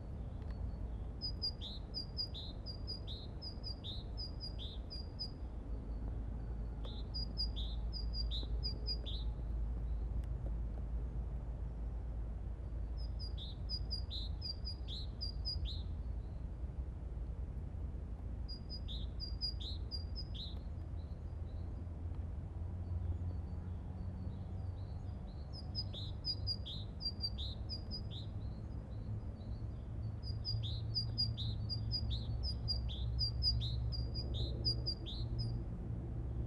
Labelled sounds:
Great Tit (Parus major)
- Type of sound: song
- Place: Mykolaiv, Mykolaivs'kyi district, L'vivs'ka oblast, Ukraine
- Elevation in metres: 280
- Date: 2023-02-16 13:00